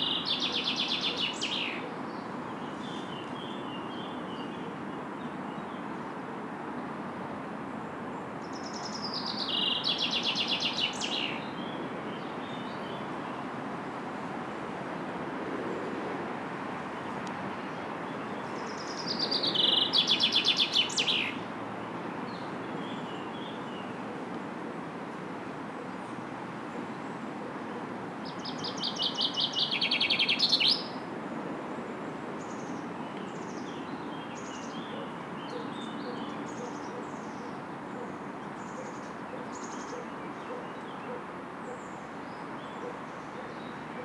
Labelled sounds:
Common Chaffinch (Fringilla coelebs)
- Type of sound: song